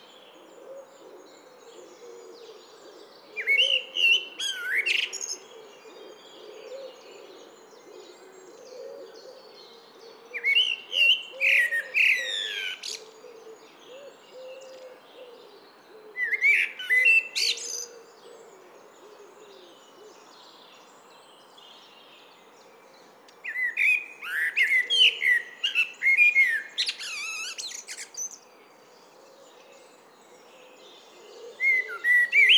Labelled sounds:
Common Blackbird (Turdus merula)
- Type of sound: song